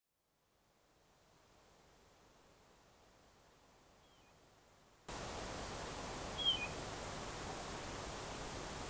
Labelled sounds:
European Golden Plover (Pluvialis apricaria)
- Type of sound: nocturnal flight call
- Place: Rùm, Highland Council, Scotland, United Kingdom
- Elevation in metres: 10
- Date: 2021-10-10 23:45